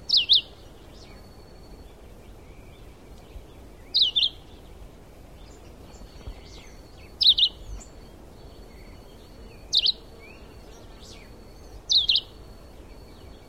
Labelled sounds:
Chivi Vireo (Vireo chivi)
- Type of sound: song